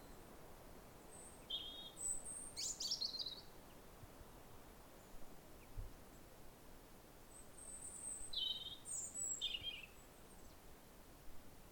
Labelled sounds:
European Robin (Erithacus rubecula)
- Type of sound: song